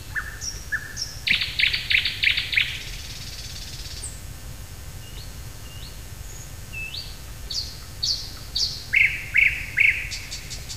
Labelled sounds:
Thrush Nightingale (Luscinia luscinia)
- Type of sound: song